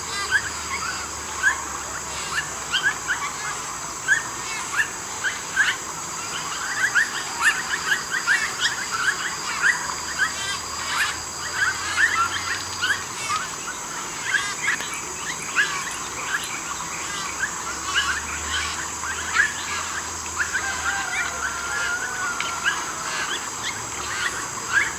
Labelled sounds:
Crested Oropendola (Psarocolius decumanus)
- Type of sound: call